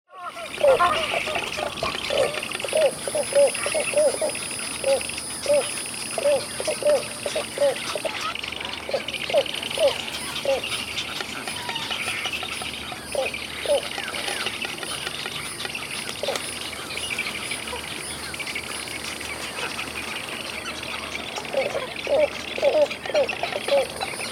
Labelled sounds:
Double-crested Cormorant (Nannopterum auritum)
- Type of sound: call
- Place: Wakodahatchee Wetlands, Palm Beach County, Florida, United States
- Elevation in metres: 10
- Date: 2014-07-11 14:39
- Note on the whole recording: various calls from colony Anhinga baby high-pitched twittering in background